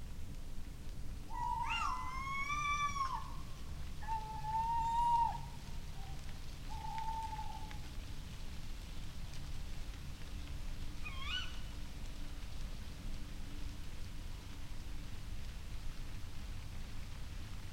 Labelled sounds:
Tawny Owl (Strix aluco)
- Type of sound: call